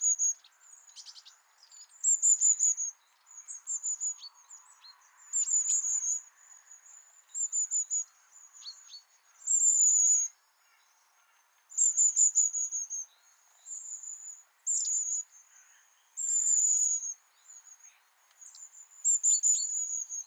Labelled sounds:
Long-tailed Tit (Aegithalos caudatus)
- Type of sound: call